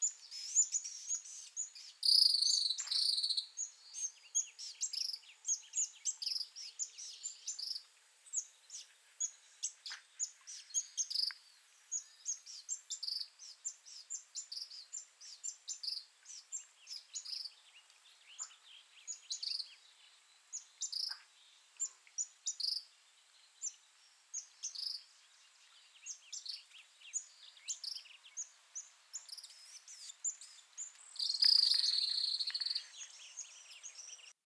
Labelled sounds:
Tropical Kingbird (Tyrannus melancholicus)